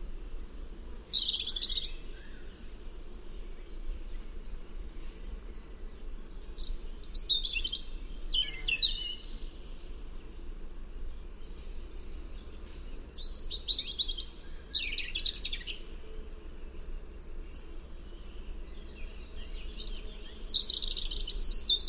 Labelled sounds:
European Robin (Erithacus rubecula)
- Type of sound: song